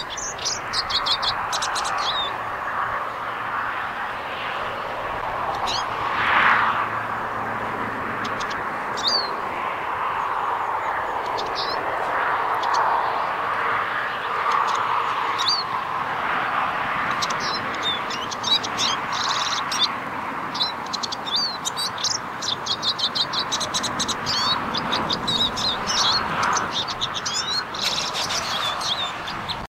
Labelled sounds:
Eurasian Siskin (Spinus spinus)
- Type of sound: song